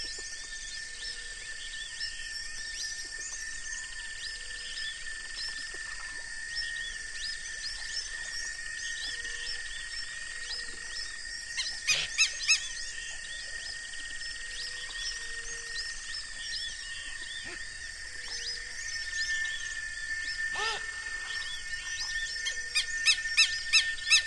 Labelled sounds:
Southern Lapwing (Vanellus chilensis)
- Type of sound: call